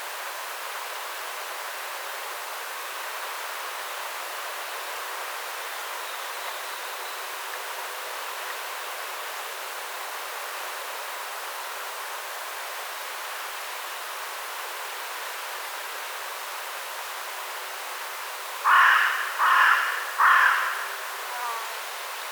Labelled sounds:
Carrion Crow (Corvus corone)
- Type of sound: call